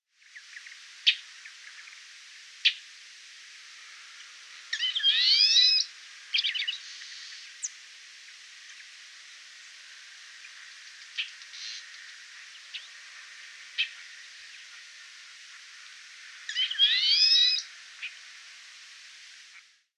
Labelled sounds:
Yellow-winged Blackbird (Agelasticus thilius)
- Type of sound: call, song
- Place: Huacarpay lake, Cuzco, Peru
- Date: 2009-07-18 09:00
- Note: ID certainty 100%. (Archiv. tape 541 side A track 22 seq. A)